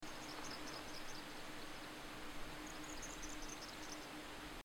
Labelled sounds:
Splendid Fairywren (Malurus splendens)
- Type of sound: call, song
- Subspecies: melanotus
- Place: Carwarp, Mildura Rural City, Victoria, Australia
- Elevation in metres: 60
- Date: 2016-08-13 10:30
- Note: Birds calling from spinifex